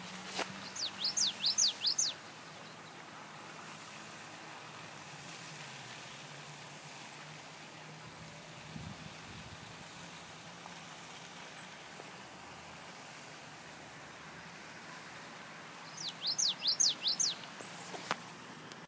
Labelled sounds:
Common Yellowthroat (Geothlypis trichas)
- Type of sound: song
- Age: adult
- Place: Garden City Community Park and Arboretum (near Richmond), Greater Vancouver, British Columbia, Canada
- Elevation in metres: 0
- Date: 2020-05-03 09:30